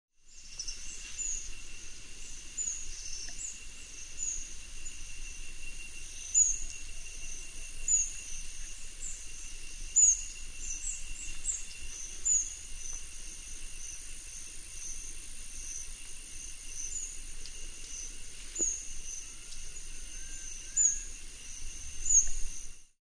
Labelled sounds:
Forest Penduline Tit (Anthoscopus flavifrons)
- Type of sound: call
- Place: Atewa Range, Sagyimase, Ghana
- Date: 2022-03-11 14:30